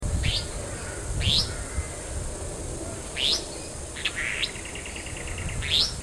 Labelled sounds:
Restless Flycatcher (Myiagra inquieta)
- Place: Tweed Heads South, Tweed Shire Council, New South Wales, Australia
- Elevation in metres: 0
- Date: 2021-01-22 14:30
- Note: A bird perching in undergrowth in a wetland